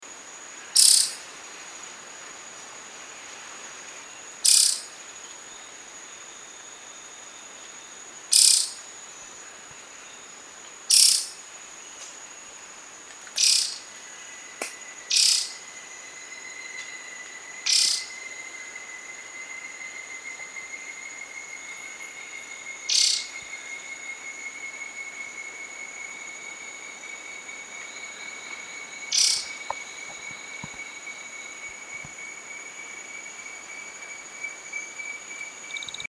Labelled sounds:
Spotted Antbird (Hylophylax naevioides)
- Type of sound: call
- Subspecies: naevioides
- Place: Cerro Jefe, Panama
- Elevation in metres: 900
- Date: 2016-12-20